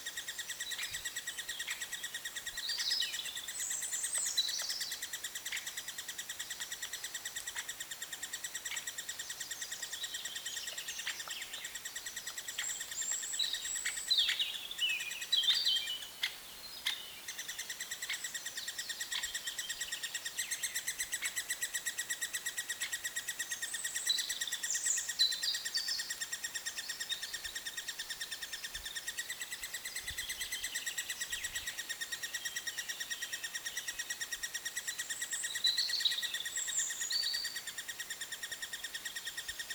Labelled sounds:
Eurasian Three-toed Woodpecker (Picoides tridactylus)